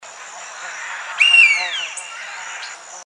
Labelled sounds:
Grey-lined Hawk (Buteo nitidus)
- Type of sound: call
- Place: Rio Chandless, Parque Estadual Chandless, Manoel Urbano, Acre, Brazil
- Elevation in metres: 190
- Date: 2008-02-19 8:31